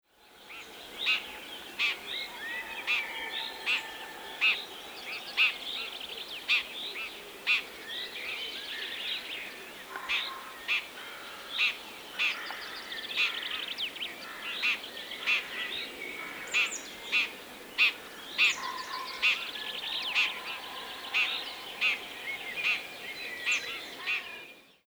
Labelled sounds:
Red-backed Shrike (Lanius collurio)
- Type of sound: alarm call
- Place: Gemeinde Jagerberg, Südoststeiermark, Steiermark, Austria
- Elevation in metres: 300
- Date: 2015-05-10
- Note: Second bird in background. Hedge row, surrounded by fields. Morning